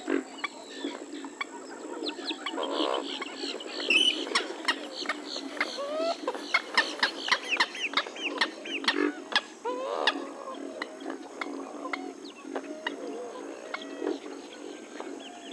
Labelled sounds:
Purple Gallinule (Porphyrio martinica)
- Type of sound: call